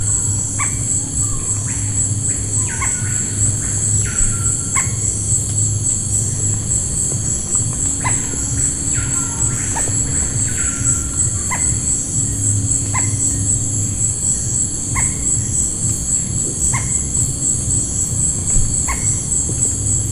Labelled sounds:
Pompadour Cotinga (Xipholena punicea)
- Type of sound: call
- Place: Anavilhanas Archipelago, Brazil
- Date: 2009-04-04
- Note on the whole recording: track T1913